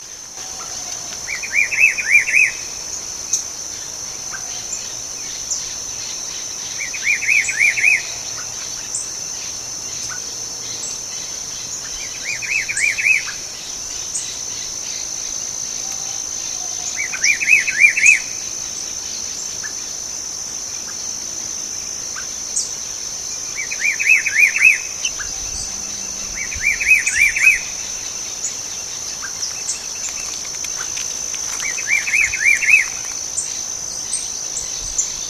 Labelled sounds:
Rufous-browed Peppershrike (Cyclarhis gujanensis)
- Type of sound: song
- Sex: male
- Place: Laguna del Diario, Maldonado, Uruguay
- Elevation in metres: 5
- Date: 2013-04-20 10:00